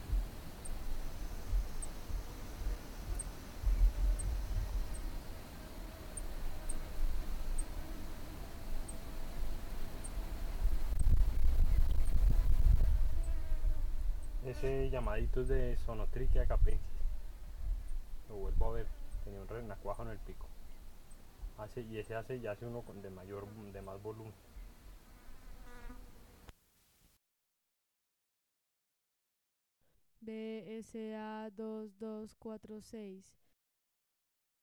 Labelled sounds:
Rufous-collared Sparrow (Zonotrichia capensis)